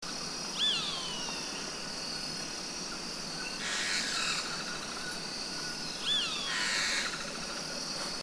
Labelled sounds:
Roadside Hawk (Rupornis magnirostris)
- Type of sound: call
- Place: Purus River, Boca do Acre, State of Amazonas, Brazil
- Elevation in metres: 150
- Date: 2016-05-26 06:30